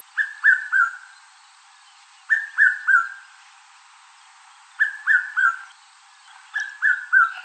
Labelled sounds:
Red-chested Cuckoo (Cuculus solitarius)
- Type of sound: call
- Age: adult
- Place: Mangaung (near Soutpan), Motheo, Free State, South Africa
- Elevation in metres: 1300
- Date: 2020-12-14 08:00
- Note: Calling from thick growth of thorn trees